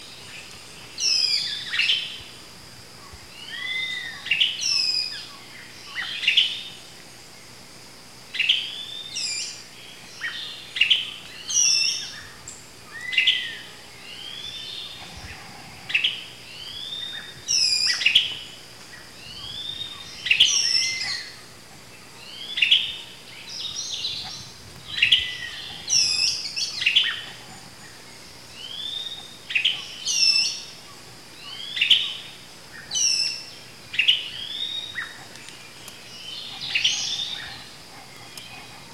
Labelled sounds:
Flame-colored Tanager (Piranga bidentata)
- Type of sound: call
- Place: Rancho El Cielo, Tamaulipas, Mexico
- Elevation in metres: 1000
- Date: 2000-06-04 12:00
- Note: ID certainty 100%. (Archiv. tape 103 side A track 31 seq. A)